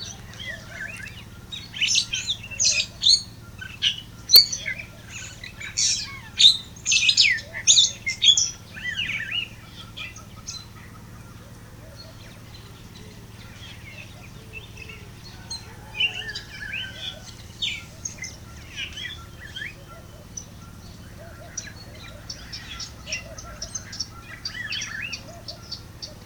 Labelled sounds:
Greater Blue-eared Starling (Lamprotornis chalybaeus)